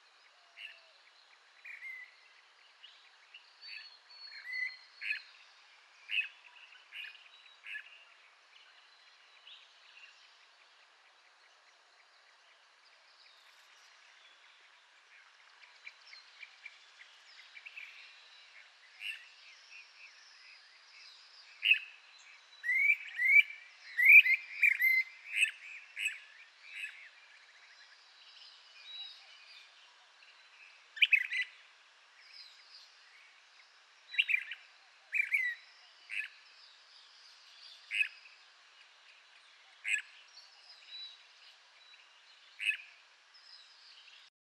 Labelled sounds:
Brown-crested Flycatcher (Myiarchus tyrannulus)
- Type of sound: call